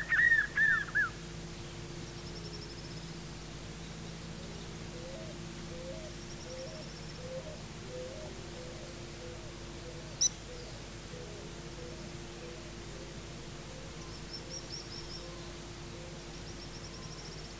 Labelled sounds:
Chaco Puffbird (Nystalus striatipectus)